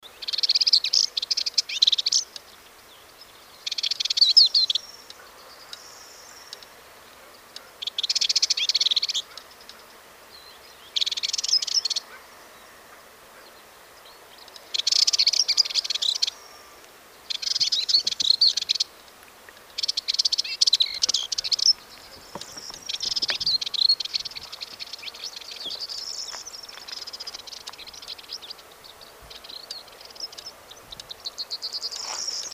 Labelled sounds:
Rüppell's Warbler (Curruca ruppeli)
- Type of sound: song
- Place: Badavut, Ayvalık, Turkey
- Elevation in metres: 10
- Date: 2012-04-07 10:30
- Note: Male singing perched and then in flight display away from recordist